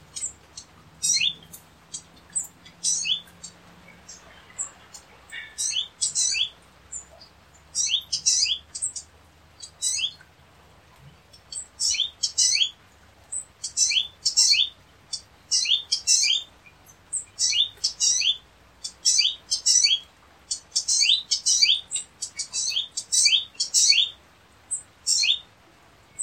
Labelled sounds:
Collared Sunbird (Hedydipna collaris)
- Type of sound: call
- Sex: male
- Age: adult
- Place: Durban Metro (near Gillitts), Durban Metro, KwaZulu-Natal, South Africa
- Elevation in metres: 600
- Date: 2020-04-07 09:00
- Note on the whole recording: Some background noise reduction applied